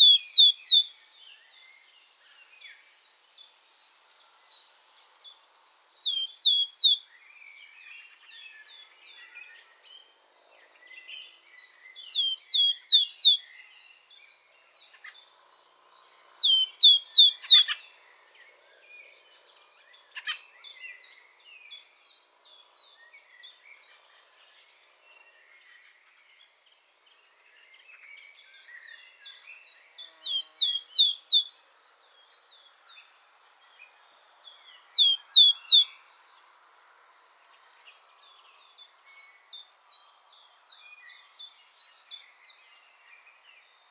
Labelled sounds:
Willow Tit (Poecile montanus)
- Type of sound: song